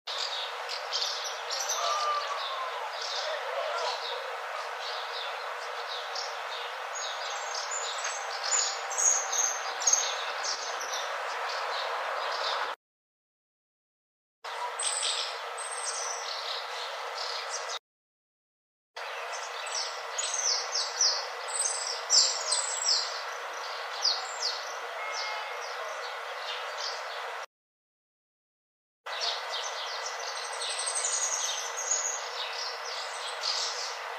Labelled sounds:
Little Swift (Apus affinis)
- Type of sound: flight call
- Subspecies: galilejensis
- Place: Chipiona, Cádiz, Andalucía, Spain
- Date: 2015-06-20
- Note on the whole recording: La grabación ha sido tomada al atardecer en una colonia de la especie ubicada bajo el voladizo de metal de un edificio, sustrato compartido con otras varias especies. Éste es uno de los pocos grupos de cría de la especie en nuestro país y tal vez el único ubicado en un lugar tan accesible. Se observaron hasta 30 ejemplares a la vez. Grabado por mí y filtrado y recopilado por mi amigo Jesús López. Este audio se lo dedico a los varios amigos que hicieron posible este pequeño viaje y a una amiga muy especial que ese mismo fin de semana sufrió un duro golpe y con la que pronto espero visitar el lugar